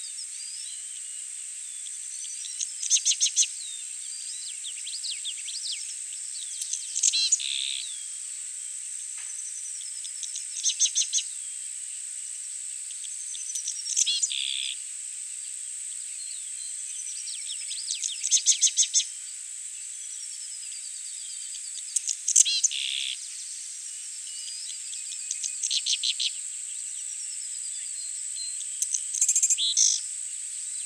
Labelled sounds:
Grass Wren (Cistothorus platensis)
- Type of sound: song